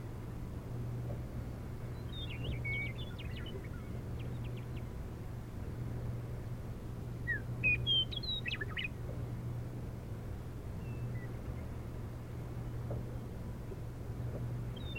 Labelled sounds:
Western Meadowlark (Sturnella neglecta)